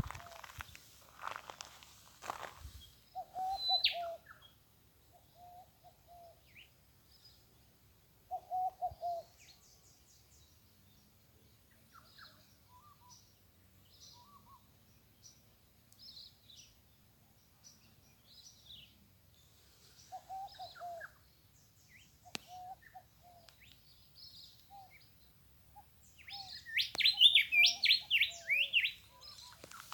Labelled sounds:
Rufous Whistler (Pachycephala rufiventris)
- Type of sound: song